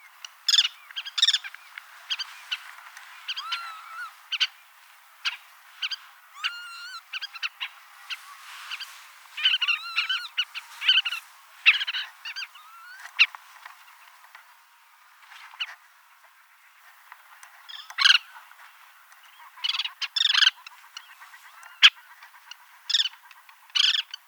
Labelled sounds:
Collared Pratincole (Glareola pratincola)